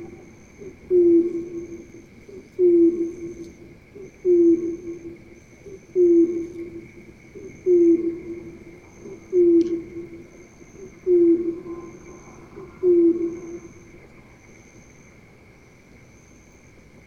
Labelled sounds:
Japanese Night Heron (Gorsachius goisagi)
- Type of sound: song